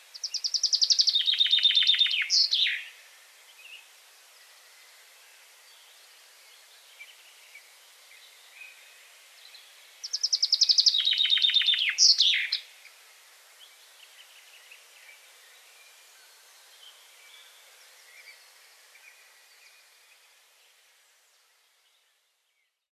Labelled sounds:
Common Chaffinch (Fringilla coelebs)
- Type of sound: song